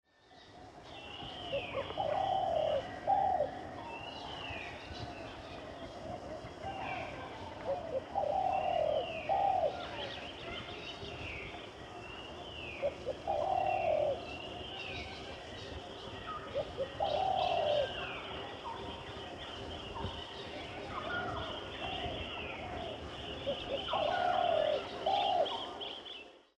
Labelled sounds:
Spotted Dove (Spilopelia chinensis)
- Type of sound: song
- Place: Chunarughat Upazila, Habiganj, Sylhet Division, Bangladesh
- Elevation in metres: 1
- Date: 2016-05-30 10:30
- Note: Noise reduction applied